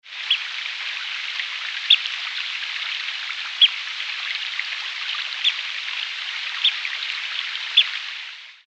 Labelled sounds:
Cordilleran Canastero (Asthenes modesta)
- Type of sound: song
- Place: PN Quebrada del Condorito, Cordoba, Argentina
- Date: 2007-05-31